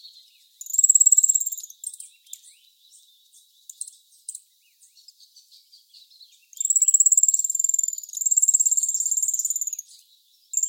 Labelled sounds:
Olivaceous Piculet (Picumnus olivaceus)
- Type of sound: song
- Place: Mana Dulce, Tolima, Colombia
- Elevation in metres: 380
- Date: 2017-01-21 09:30